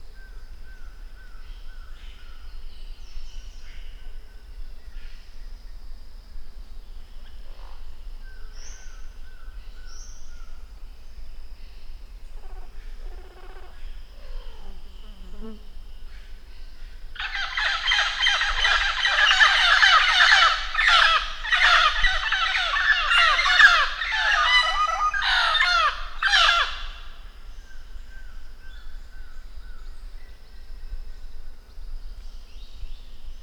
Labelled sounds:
Southern Mealy Amazon (Amazona farinosa)
- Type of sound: song